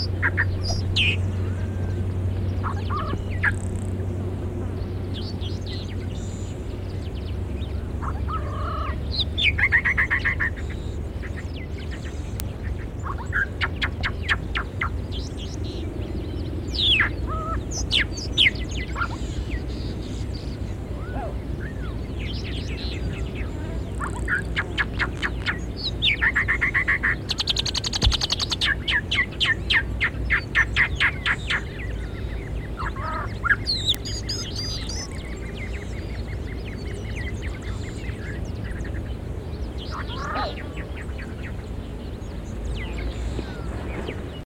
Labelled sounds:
Long-tailed Mockingbird (Mimus longicaudatus)
- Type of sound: song